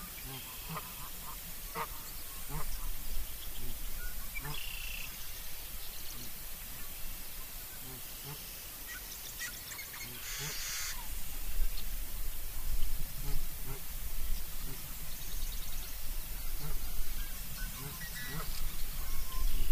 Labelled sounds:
American Bittern (Botaurus lentiginosus)
- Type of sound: song